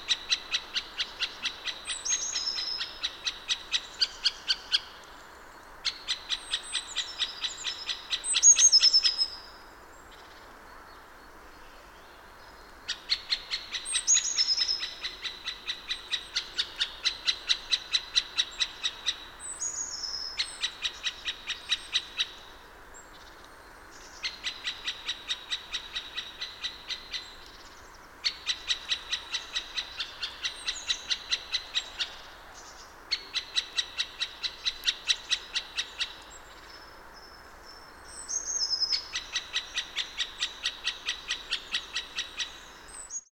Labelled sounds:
Middle Spotted Woodpecker (Dendrocoptes medius)
- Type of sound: call